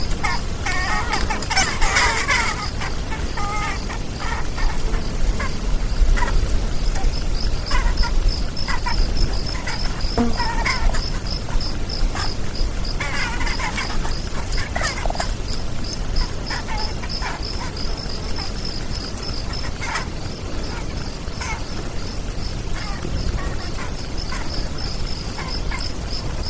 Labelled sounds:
Hall's Babbler (Pomatostomus halli)
- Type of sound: call
- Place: Idalia NP, Queensland, Australia
- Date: 2009-06-24
- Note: small flock disturbed from roost site